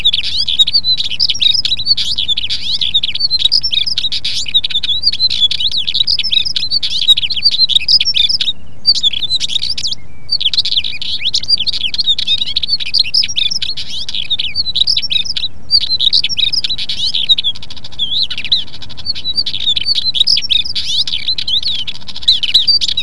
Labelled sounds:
Northern Wheatear (Oenanthe oenanthe)
- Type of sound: song
- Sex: male
- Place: Arrondissement de Brest (near Ouessant), Finistère, Bretagne, France
- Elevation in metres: 60
- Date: 2021-05-09 06:16